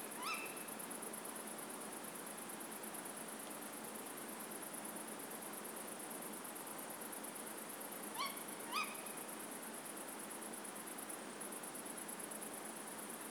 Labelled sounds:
Tawny Owl (Strix aluco)
- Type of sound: call